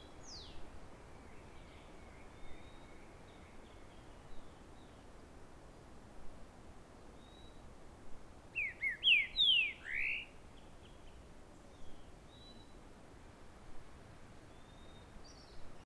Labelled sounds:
Green-winged Saltator (Saltator similis)
- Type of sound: song